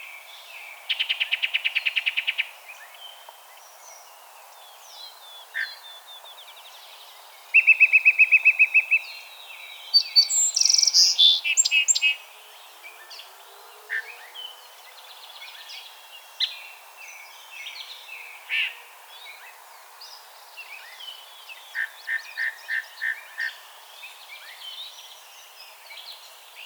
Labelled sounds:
Yellow-breasted Chat (Icteria virens)
- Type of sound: song